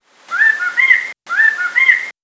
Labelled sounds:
Banasura Laughingthrush (Montecincla jerdoni)
- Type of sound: call
- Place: Malappuram, Kerala, India
- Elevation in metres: 2000
- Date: 2008-12-20 08:00